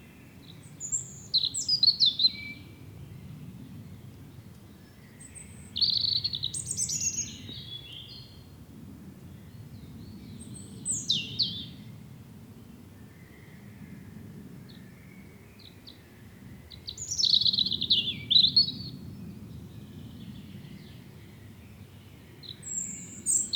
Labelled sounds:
European Robin (Erithacus rubecula)
- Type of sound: song